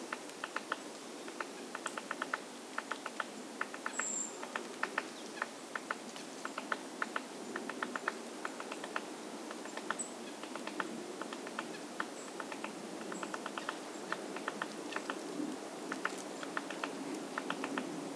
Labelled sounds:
Downy Woodpecker (Dryobates pubescens)
- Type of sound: drumming
- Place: Iekel Rd, Hastings County, Ontario, Canada
- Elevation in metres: 360
- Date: 2023-12-26 09:15